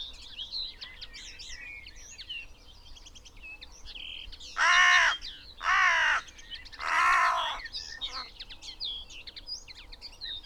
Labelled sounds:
Carrion Crow (Corvus corone)
- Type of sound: call